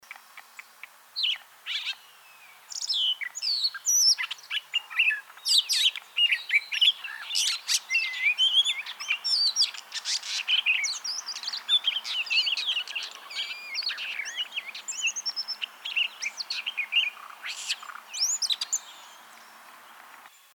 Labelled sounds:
Mocking Cliff Chat (Thamnolaea cinnamomeiventris)
- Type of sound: song
- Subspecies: subrufipennis
- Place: Baringo Cliffs, Lake Baringo, Kenya
- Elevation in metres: 1000
- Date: 2018-11-20 07:04